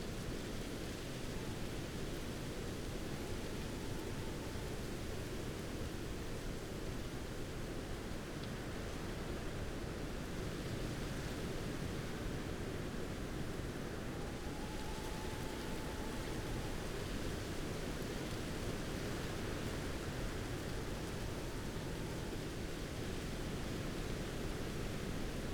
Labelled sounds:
Tawny Owl (Strix aluco)
- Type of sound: call